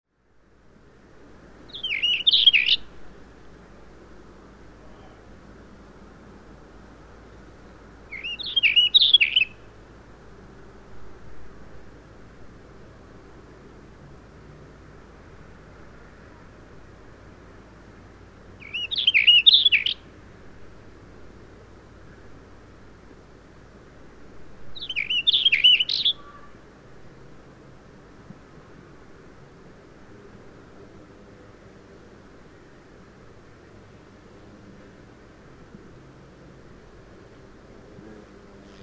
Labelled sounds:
Hume's Wheatear (Oenanthe albonigra)
- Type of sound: song
- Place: Muscat, Muscat Governorate, Oman
- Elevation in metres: 90
- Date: 2013-12-28 11:30
- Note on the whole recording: Same bird as XC371073 . Adult male singing from a power line (or telephone wire) in arid hills East of Muscat. Recording equipment: Telinga Pro 7 Stereo Dat Mic, Sounddevices 702